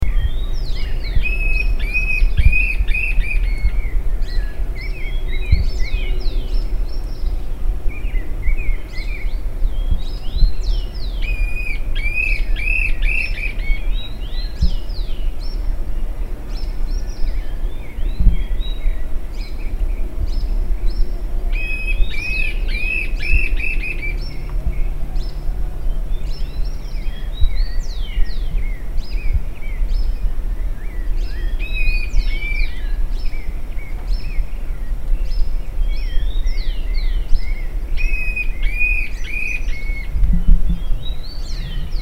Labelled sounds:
Narrow-billed Woodcreeper (Lepidocolaptes angustirostris)
- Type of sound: song
- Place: Brotas, São Paulo, Brazil
- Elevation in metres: 650
- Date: 2011-09-24 05:30